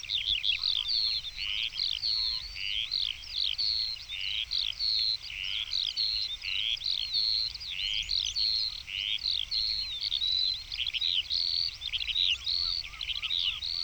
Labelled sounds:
Eurasian Skylark (Alauda arvensis)
- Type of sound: song